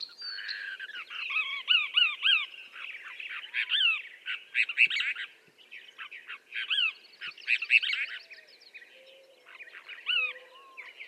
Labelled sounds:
Cassin's Kingbird (Tyrannus vociferans)
- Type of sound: dawn song